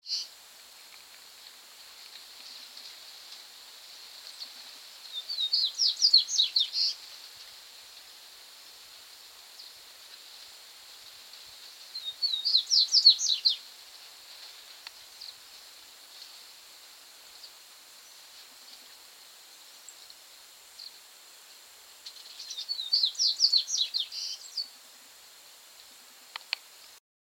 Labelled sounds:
Double-collared Seedeater (Sporophila caerulescens)
- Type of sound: song
- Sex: male
- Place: Belo Oriente, Minas Gerais, Brazil
- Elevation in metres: 260
- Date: 2014-01-24 16:00